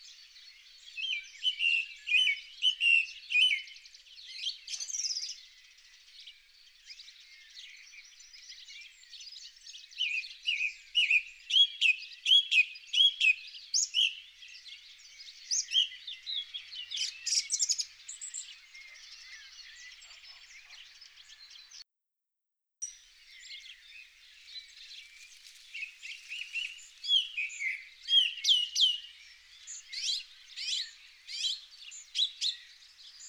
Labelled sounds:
Song Thrush (Turdus philomelos)
- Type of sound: song
- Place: Marais-Vernier, Eure, Normandie, France
- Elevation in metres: 0
- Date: 2020-06-09 19:12
- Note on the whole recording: Tascam DR05 and Dodotronic AOL parabole